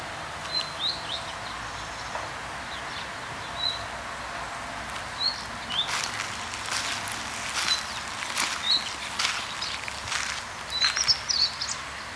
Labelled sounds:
Common Redstart (Phoenicurus phoenicurus)
- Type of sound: song
- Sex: male
- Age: juvenile
- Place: Zawada, powiat opolski, woj. opolskie, Poland
- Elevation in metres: 160
- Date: 2023-07-17 19:20
- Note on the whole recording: Juvenile male singing in the same location as on July 7th and August 1st